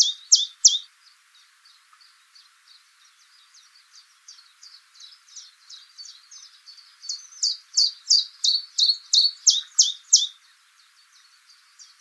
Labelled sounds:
Common Chiffchaff (Phylloscopus collybita)
- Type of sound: song